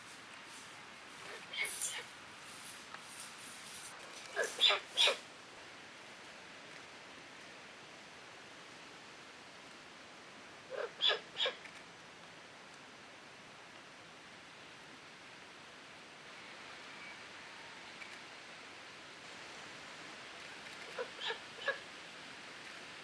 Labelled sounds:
Great Horned Owl (Bubo virginianus)
- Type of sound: alarm call
- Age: adult
- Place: Goiânia, Goiás, Fazenda Lageado, Brazil
- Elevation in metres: 900
- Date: 2022-08-04 6:11
- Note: Havia um filhote no chão que deve ter caído do ninho. Como estávamos perto ela produziu essa vocalização